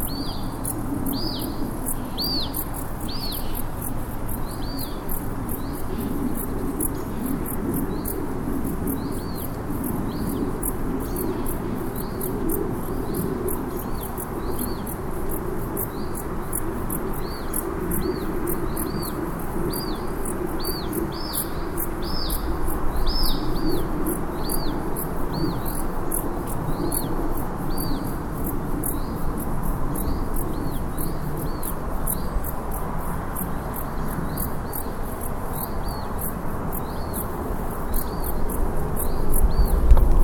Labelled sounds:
Western Marsh Harrier (Circus aeruginosus)
- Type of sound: begging call